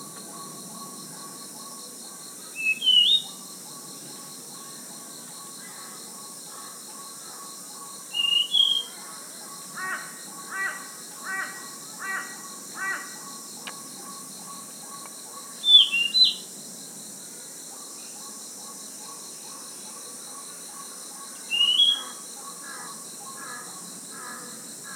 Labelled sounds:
Ryukyu Flycatcher (Ficedula owstoni)
- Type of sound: song